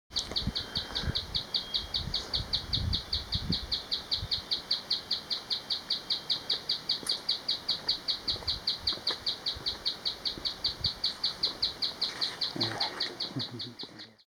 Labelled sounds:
Mouse-colored Tapaculo (Scytalopus speluncae)
- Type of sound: song
- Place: Pico da Caledônia, Nova Friburgo, RJ, Brazil
- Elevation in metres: 1800
- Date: 2016-09-03 10:20